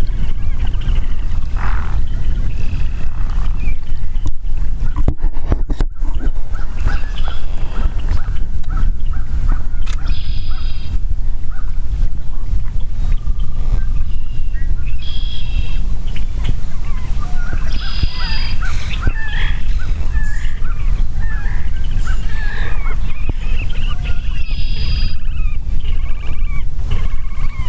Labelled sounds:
Horned Grebe (Podiceps auritus)
- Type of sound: Multiple vocalizations by courting couple